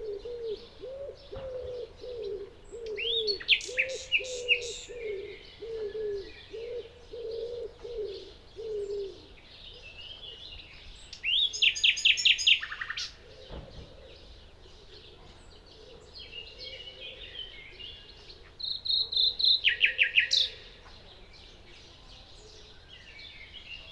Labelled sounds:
Common Nightingale (Luscinia megarhynchos)
- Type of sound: song